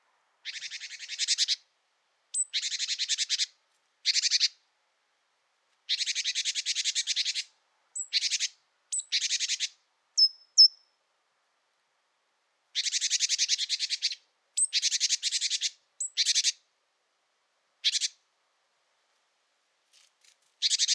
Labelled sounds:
Great Tit (Parus major)
- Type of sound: alarm call
- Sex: male
- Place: Pouillenay, Côte-d'Or, Bourgogne-Franche-Comté, France
- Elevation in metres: 360
- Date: 2023-02-02 16:15
- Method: in the hand